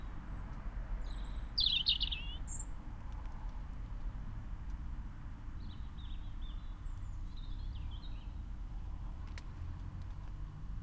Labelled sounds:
European Robin (Erithacus rubecula)
- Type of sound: song
- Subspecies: melophilus
- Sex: male
- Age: adult
- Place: Ryedale District (near Helperthorpe), North Yorkshire, England, United Kingdom
- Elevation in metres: 80
- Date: 2024-02-10 06:52
- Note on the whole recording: Robin song soundscape ... from an unattended time edited extended recording ... background noise